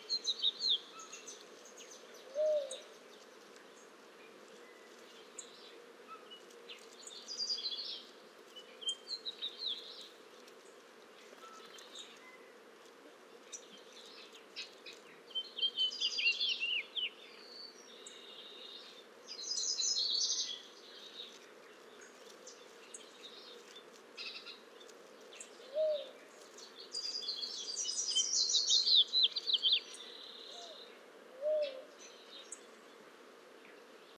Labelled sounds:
Mourning Dove (Zenaida macroura)
- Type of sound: nest coo